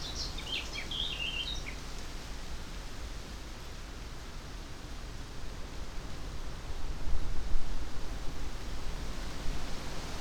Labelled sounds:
Eurasian Blackcap (Sylvia atricapilla)